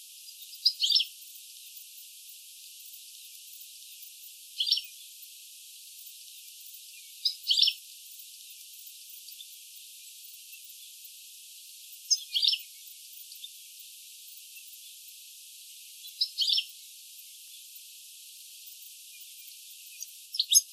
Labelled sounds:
European Goldfinch (Carduelis carduelis)
- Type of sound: call
- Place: La Palme, Aude, Languedoc-Roussillon, France
- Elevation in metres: 60
- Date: 2013-06-06 07:00